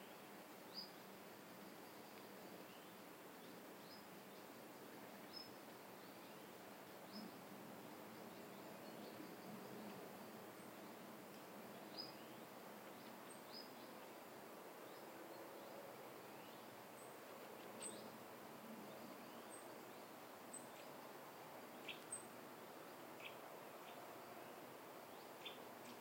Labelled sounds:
Fieldfare (Turdus pilaris)